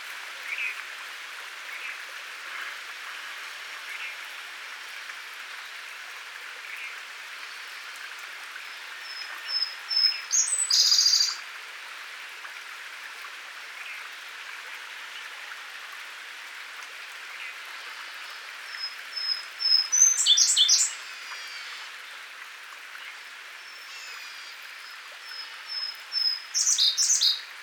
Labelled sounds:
Indian Blue Robin (Larvivora brunnea)
- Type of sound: song